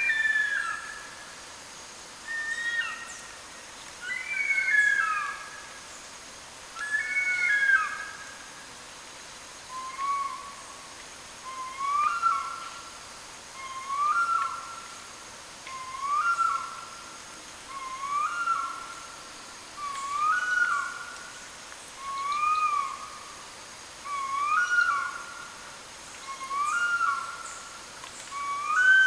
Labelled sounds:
Harpy Eagle (Harpia harpyja)
- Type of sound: call